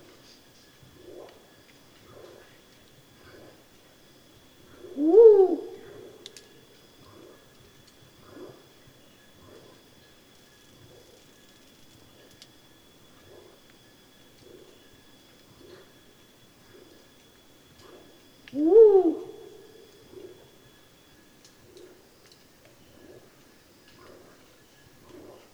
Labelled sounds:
African Wood Owl (Strix woodfordii)